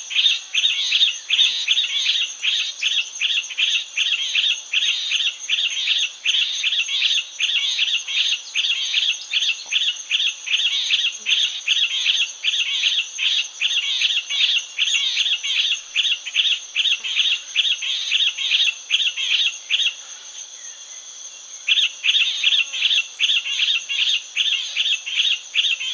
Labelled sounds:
Yellow-breasted Apalis (Apalis flavida)
- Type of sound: song